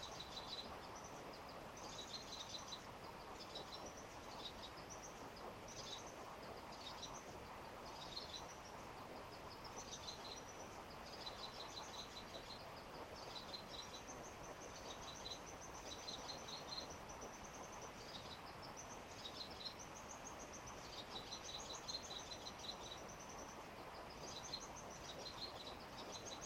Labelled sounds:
Black-chinned Yuhina (Yuhina nigrimenta)
- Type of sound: call